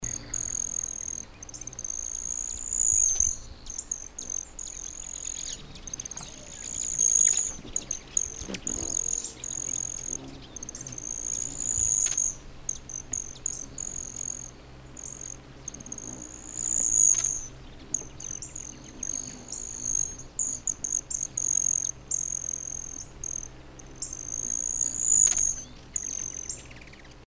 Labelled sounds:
Broad-tailed Hummingbird (Selasphorus platycercus)
- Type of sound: call
- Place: Portal, Arizona, United States
- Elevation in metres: 1400
- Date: 2013-04-19 07:15
- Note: Six dives, at least five with an audible sound at the bottom